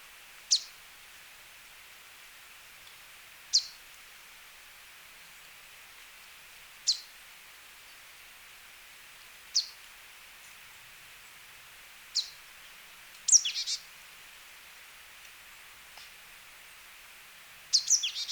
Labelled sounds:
Marsh Tit (Poecile palustris)
- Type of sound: call